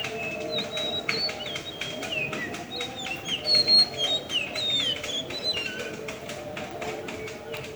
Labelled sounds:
Blue Whistling Thrush (Myophonus caeruleus)
- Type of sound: dawn song
- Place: Srinagar, India
- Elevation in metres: 1600
- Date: 2023-10-10 06:00
- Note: Beautiful opera at dawn